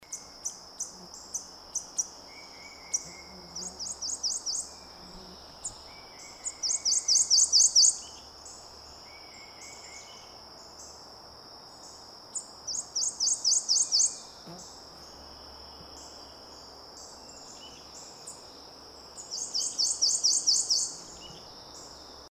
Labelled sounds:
Prothonotary Warbler (Protonotaria citrea)
- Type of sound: song
- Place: Cove Lake State Park, Caryville, Tenessee, United States
- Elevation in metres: 320
- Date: 2013-06-16 10:00